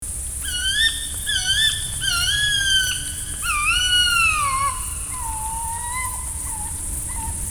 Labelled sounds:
Tawny Owl (Strix aluco)
- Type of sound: call
- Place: Kålsö, Mörkö, Södermanland, Sweden
- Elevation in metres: 0
- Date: 2022-08-13 22:06